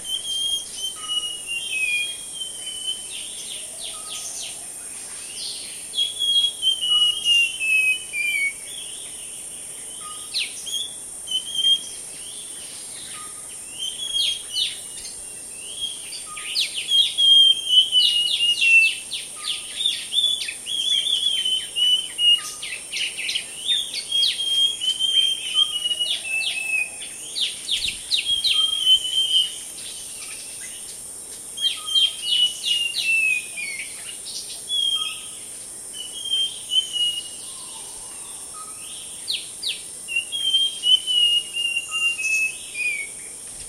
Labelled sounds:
Moustached Babbler (Malacopteron magnirostre)
- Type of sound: song
- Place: Danum Valley Field Centre, Danum Valley, Sabah, Borneo, Malaysia
- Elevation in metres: 160
- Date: 2015-08-18 15:00